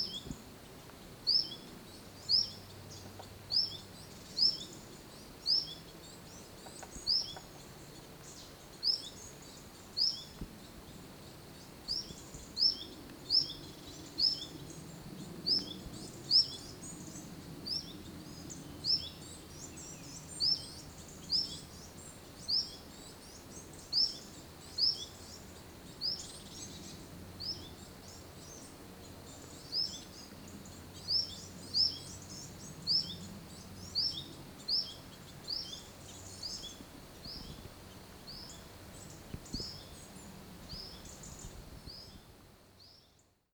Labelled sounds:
Common Chiffchaff (Phylloscopus collybita)
- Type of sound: call